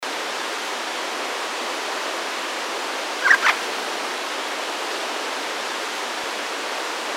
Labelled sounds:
Whitehead's Trogon (Harpactes whiteheadi)
- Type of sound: call
- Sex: female
- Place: Liwagu River trail, Mount Kinabalu, Sabah, Borneo, Malaysia
- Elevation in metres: 1500
- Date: 2014-02-14 07:22
- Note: The call is relatively quiet compared with that of some trogons - the recording was made from less than 10m distance